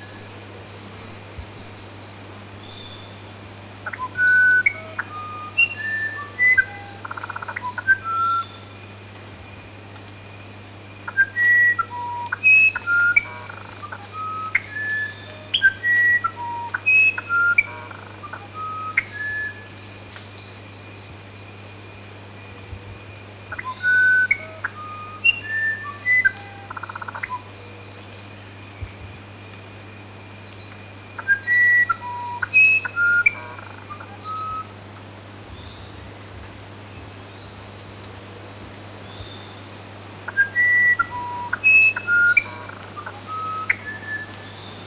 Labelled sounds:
Musician Wren (Cyphorhinus arada)
- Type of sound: song